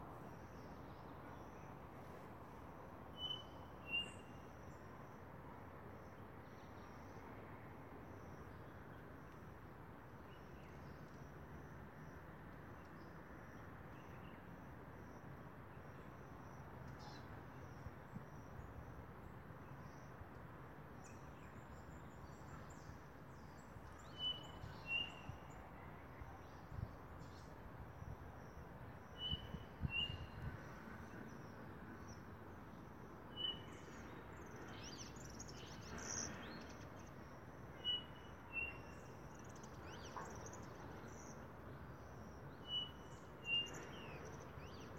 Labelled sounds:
Chinspot Batis (Batis molitor)
- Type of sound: song
- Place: Nairobi, Nairobi County, Kenya
- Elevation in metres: 1800
- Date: 2017-05-20 15:35
- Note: I suspect I saw the bird. I am just not sure